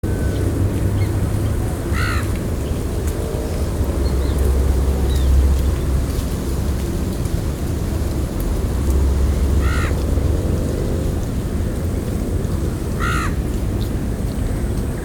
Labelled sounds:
House Crow (Corvus splendens)
- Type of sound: call
- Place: Bardez (near Calangute), North Goa, Goa, India
- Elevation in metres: 10
- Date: 2013-12-18 08:00